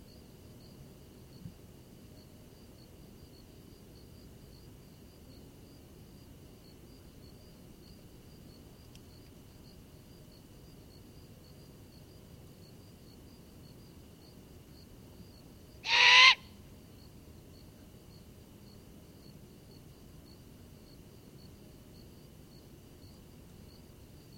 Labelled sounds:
Great Horned Owl (Bubo virginianus)
- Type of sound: begging call